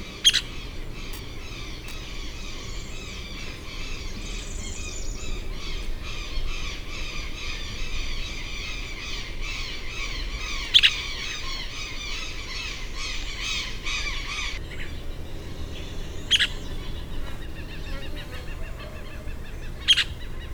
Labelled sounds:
White-spotted Woodpecker (Veniliornis spilogaster)
- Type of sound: call